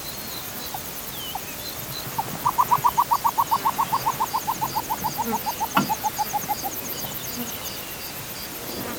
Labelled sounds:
Black Coucal (Centropus grillii)
- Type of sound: song
- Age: adult
- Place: Serengeti, Mara Region, Tanzania
- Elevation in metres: 1500
- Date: 2023-06-10 06:30